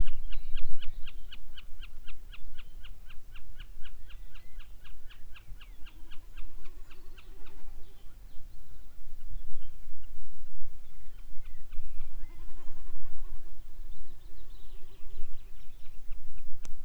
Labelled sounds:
Common Snipe (Gallinago gallinago)
- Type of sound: song
- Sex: male
- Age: adult
- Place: Pico Gaspar, Angra do Heroísmo, Azores, Portugal
- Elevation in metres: 550
- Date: 2022-05-07 20:22